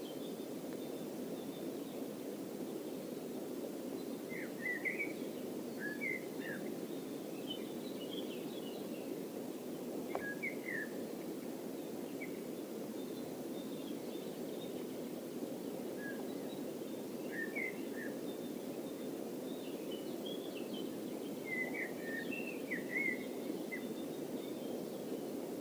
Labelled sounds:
Common Blackbird (Turdus merula)
- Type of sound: song